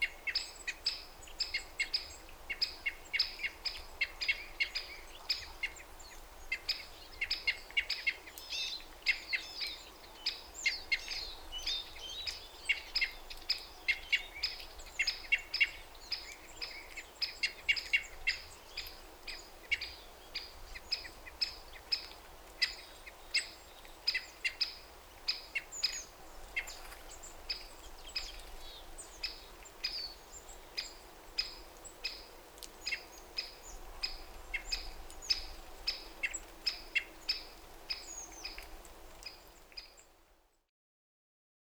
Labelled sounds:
Red Crossbill (Loxia curvirostra)